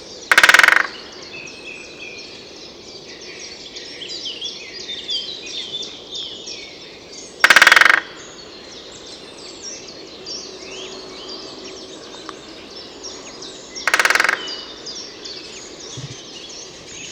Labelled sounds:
Great Spotted Woodpecker (Dendrocopos major)
- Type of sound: drumming